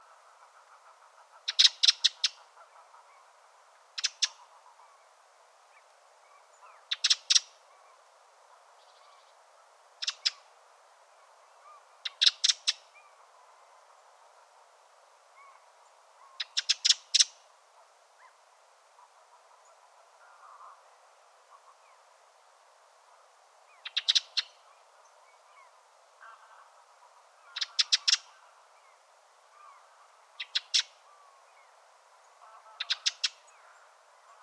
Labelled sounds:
Redwing (Turdus iliacus)
- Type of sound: call
- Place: Brensholmen, Tromsø, Troms, Norway
- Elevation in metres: 20
- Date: 2017-05-06 07:00
- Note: Zoom H5 Telinga stereo